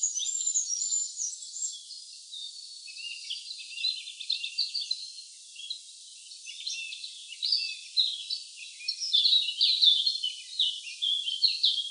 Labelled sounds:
Goldcrest (Regulus regulus)
- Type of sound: song